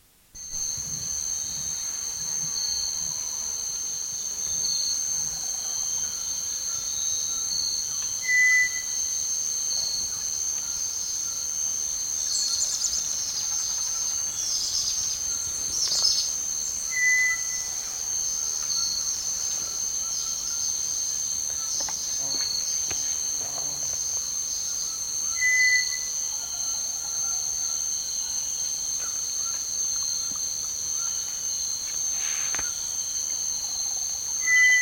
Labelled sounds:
Cinereous Tinamou (Crypturellus cinereus)
- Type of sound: song
- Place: Reserva Biológica El Zafire, Leticia, Amazonas, Colombia
- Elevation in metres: 150
- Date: 2007-12-07